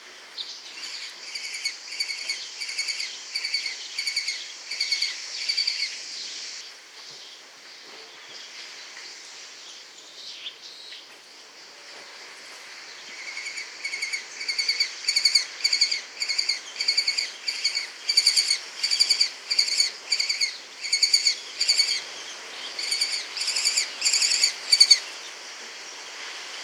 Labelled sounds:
Lesser Kestrel (Falco naumanni)
- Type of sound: begging call, call
- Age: juvenile
- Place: Saint-Pons-de-Mauchiens, Hérault, Occitanie, France
- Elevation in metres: 90
- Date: 2017-07-02 09:00